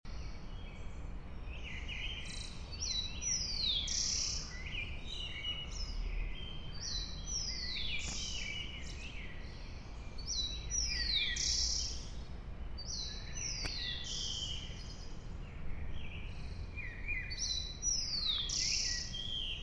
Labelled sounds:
Great Thrush (Turdus fuscater)
- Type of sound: song
- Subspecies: gigas
- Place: Bogota-Chapinero, Colombia
- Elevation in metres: 2600
- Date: 2017-02-12 05:00
- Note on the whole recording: Dawn song of at least two different Great Thrushes in a residential neighbourhood, just prior to first light (different individuals to those in XC357293, although in the same general area)